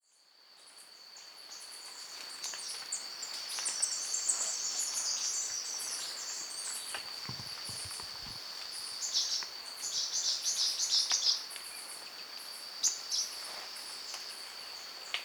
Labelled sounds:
Three-striped Warbler (Basileuterus tristriatus)
- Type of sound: call, song
- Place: Antioquia, Municipio de Yarumal, Vereda Corcovado, carretera entre el Alto de Ventanas y el Cedro, Finca Villa Nueva., Colombia
- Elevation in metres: 2100
- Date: 2013-05-23 07:13
- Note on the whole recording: Borde de bosque..Reference:OHMYA _0467A